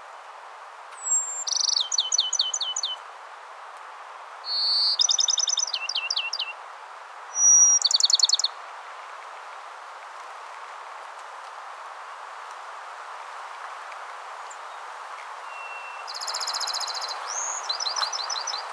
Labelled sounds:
Bachman's Sparrow (Peucaea aestivalis)